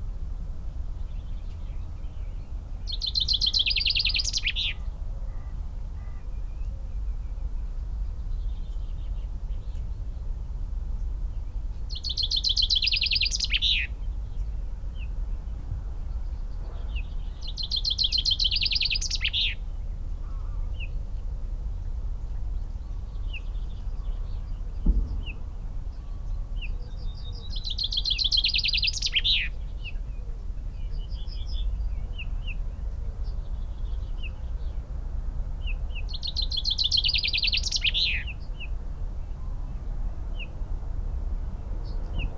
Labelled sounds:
Common Chaffinch (Fringilla coelebs)